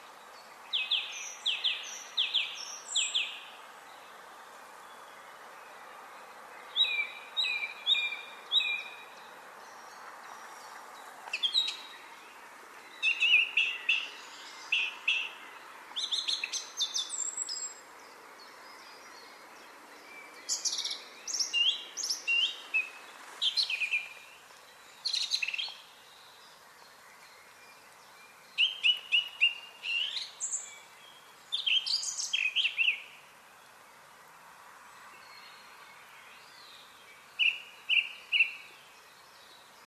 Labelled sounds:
Song Thrush (Turdus philomelos)
- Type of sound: song